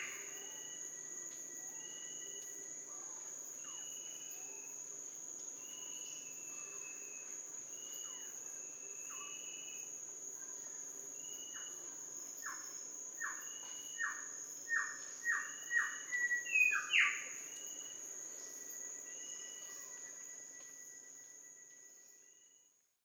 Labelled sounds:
Black-chinned Whistler (Pachycephala mentalis)
- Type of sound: song